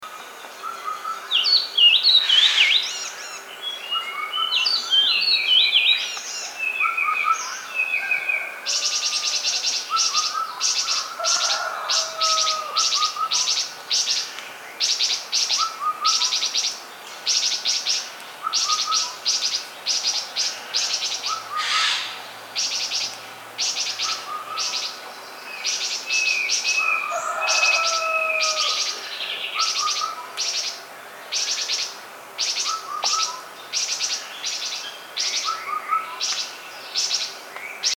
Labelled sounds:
David's Fulvetta (Alcippe davidi)
- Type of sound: call, song
- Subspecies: davidi
- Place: Hanzhong Shi, Shaanxi Sheng, China
- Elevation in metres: 650
- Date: 2016-05-16 07:40